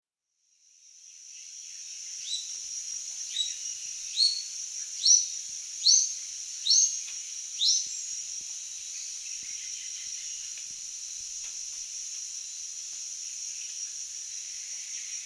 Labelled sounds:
Orange-eyed Flatbill (Tolmomyias traylori)
- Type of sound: song
- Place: Explornapo, Loreto, Peru
- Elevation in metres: 120
- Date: 2010-07-27 6:30